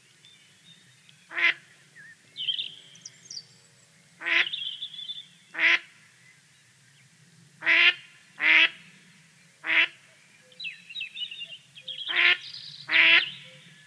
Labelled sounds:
Mallard (Anas platyrhynchos)
- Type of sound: call